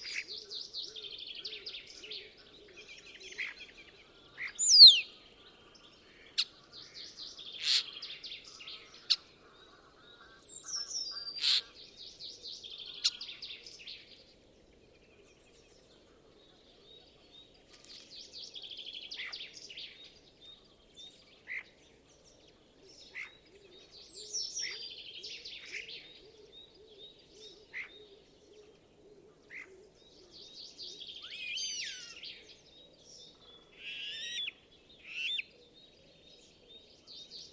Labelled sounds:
Common Starling (Sturnus vulgaris)
- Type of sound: song